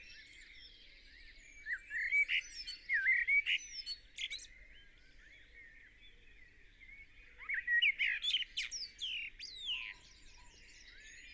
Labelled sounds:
Common Blackbird (Turdus merula)
- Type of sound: song